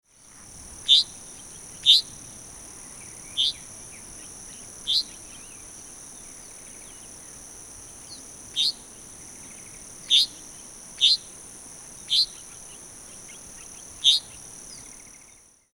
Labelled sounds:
Eastern Meadowlark (Sturnella magna)
- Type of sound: call
- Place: Iracoubo, savane Trou Poissons, French Guiana
- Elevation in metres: 5
- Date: 2011-03-23
- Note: a rare and endangered passerine in French Guiana